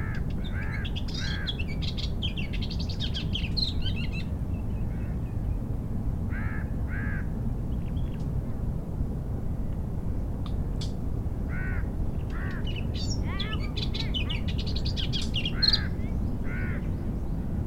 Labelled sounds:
Sykes's Warbler (Iduna rama)